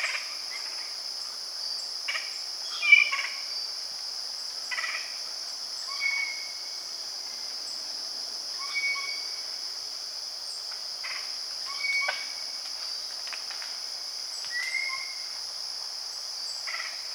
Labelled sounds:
Red-headed Woodpecker (Melanerpes erythrocephalus)
- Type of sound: call